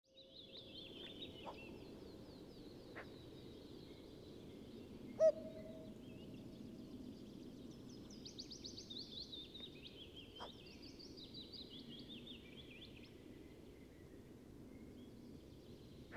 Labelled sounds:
Common Cuckoo (Cuculus canorus)
- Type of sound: call, song
- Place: Björsjön, Hjo Västergötland, Sweden
- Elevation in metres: 190
- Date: 2016-05-04 08:40